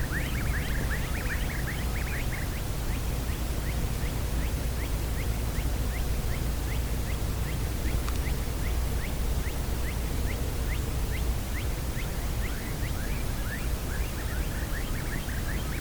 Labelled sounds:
Stone Partridge (Ptilopachus petrosus)
- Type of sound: song